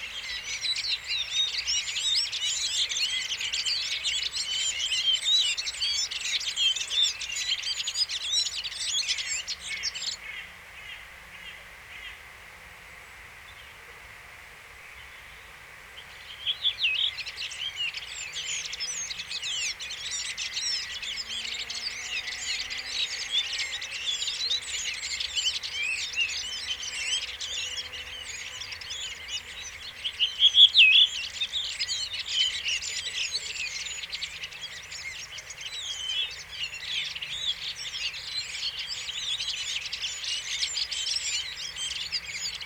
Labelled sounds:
Redwing (Turdus iliacus)